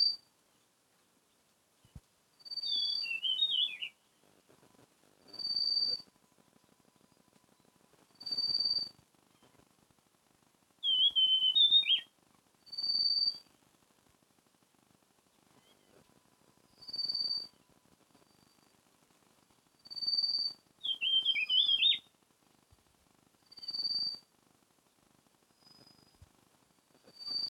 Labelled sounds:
Rufous-faced Warbler (Abroscopus albogularis)
- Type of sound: song